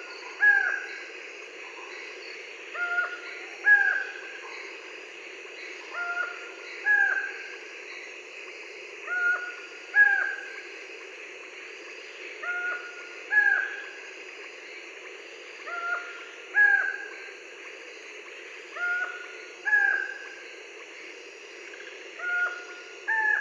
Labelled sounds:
Lined Forest Falcon (Micrastur gilvicollis)
- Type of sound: song